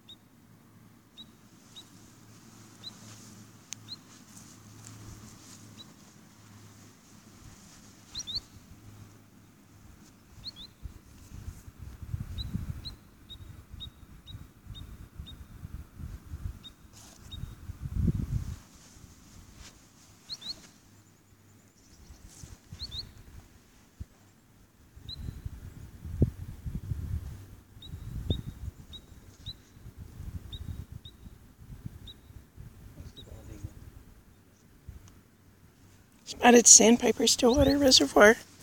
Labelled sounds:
Spotted Sandpiper (Actitis macularius)
- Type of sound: call